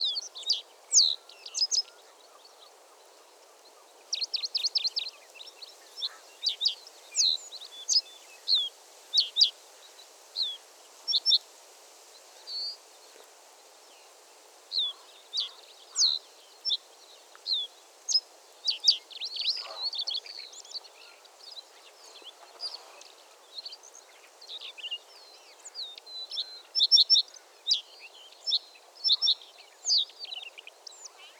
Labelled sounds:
Common Reed Bunting (Emberiza schoeniclus)
- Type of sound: song
- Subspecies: pallidior
- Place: Kabansky District, Buryatia, Russian Federation
- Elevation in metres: 460
- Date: 2019-06-04 10:30